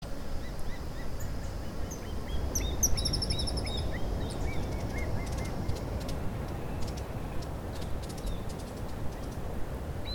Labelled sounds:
Blue-vented Hummingbird (Saucerottia hoffmanni)
- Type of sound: call, flight call
- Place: Provincia de Guanacaste, Costa Rica
- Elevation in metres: 50
- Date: 2017-01-22 08:00